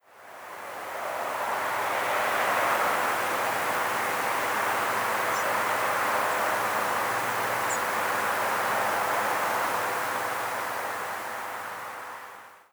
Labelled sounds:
European Robin (Erithacus rubecula)
- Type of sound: nocturnal flight call
- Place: Tartu, Tartu City, Tartu maakond, Estonia
- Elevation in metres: 70
- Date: 2019-09-18 00:00